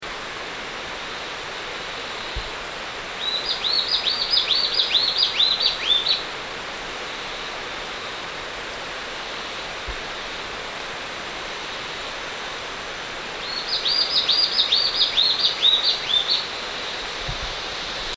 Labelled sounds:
Spot-backed Antbird (Hylophylax naevius)
- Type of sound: song
- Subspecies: inexpectatus
- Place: Old rd Cochabamba - V. Tunari, Camp 5; Carrasco NP, Cochabamba, Bolivia
- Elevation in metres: 750
- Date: 2019-02-06 17:15